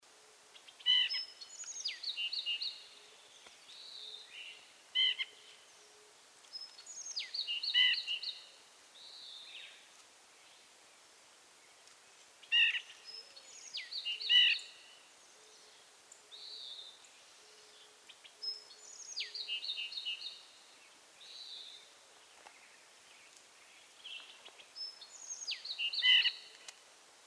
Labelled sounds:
White-breasted Nuthatch (Sitta carolinensis)
- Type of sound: call
- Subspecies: aculeata
- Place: Chimney Creek, Tulare, California, United States
- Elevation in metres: 1700
- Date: 2000-07-07 07:05